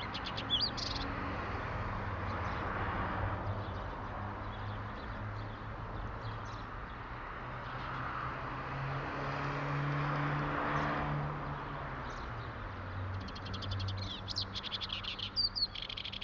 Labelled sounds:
Sykes's Warbler (Iduna rama)
- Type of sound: song